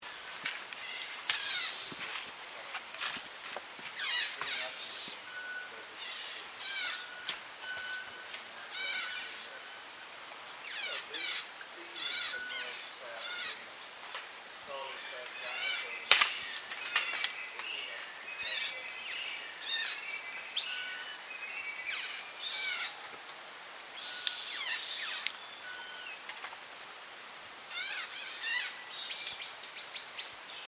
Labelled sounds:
Slaty Antwren (Myrmotherula schisticolor)
- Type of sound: call
- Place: Milpe, Pichincha, Ecuador
- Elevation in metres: 1200
- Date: 2017-11-21 09:00
- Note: From mid-story of cloud forest about 20ft away